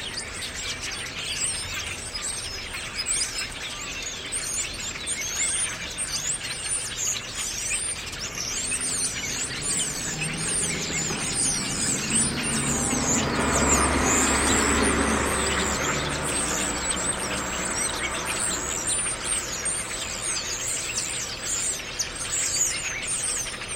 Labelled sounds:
Common Starling (Sturnus vulgaris)
- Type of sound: song